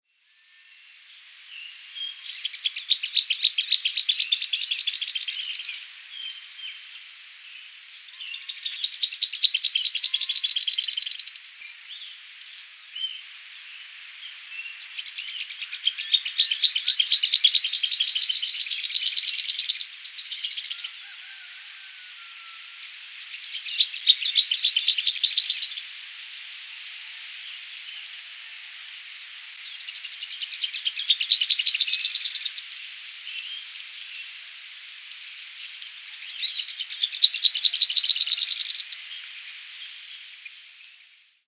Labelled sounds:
Dusky-tailed Canastero (Pseudasthenes humicola)
- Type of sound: song
- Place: below Farellones, Region Metropolitana, Chile
- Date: 1999-11-21